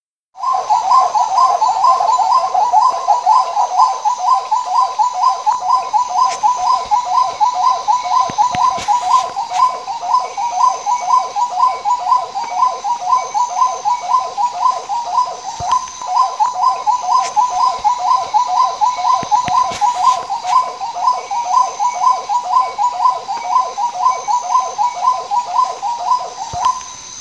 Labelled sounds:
Black-eared Wood Quail (Odontophorus melanotis)
- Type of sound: song
- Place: Bijagua, Provincia de Alajuela, Costa Rica
- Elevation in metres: 900
- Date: 2017-03-19 07:00